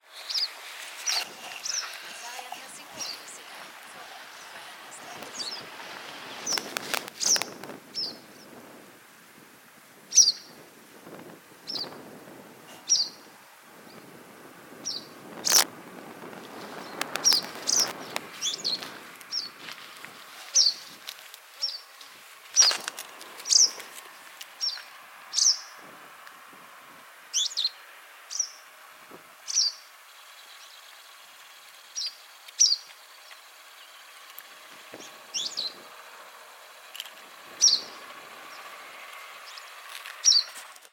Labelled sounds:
Western Yellow Wagtail (Motacilla flava)
- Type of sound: call
- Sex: male
- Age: adult
- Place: Chatanga, Taymyrsky Dolgano-Nenetsky District, Krasnoyarsk Krai, Russian Federation
- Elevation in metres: 50
- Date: 2015-07-10 14:00